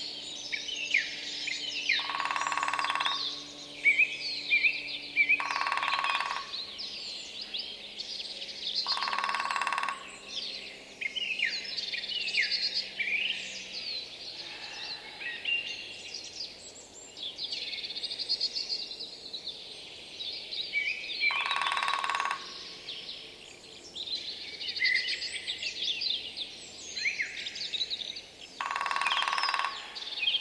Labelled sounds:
Lesser Spotted Woodpecker (Dryobates minor)
- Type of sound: drumming